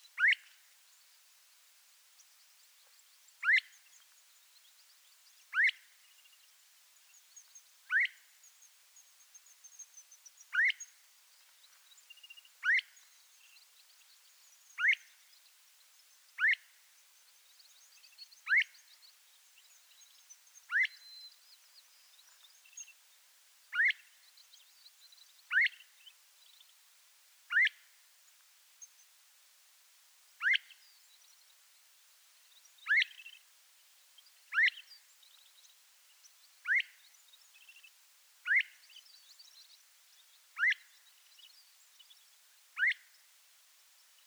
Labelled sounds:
LeConte's Thrasher (Toxostoma lecontei)
- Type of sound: call